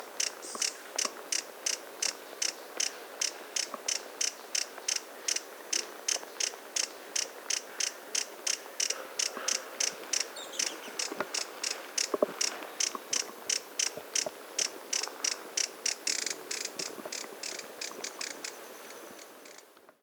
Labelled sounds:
Amazilia Hummingbird (Amazilis amazilia)
- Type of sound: call
- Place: Vilcabamba, Loja, Ecuador
- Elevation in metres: 1600
- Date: 2022-02-11 16:00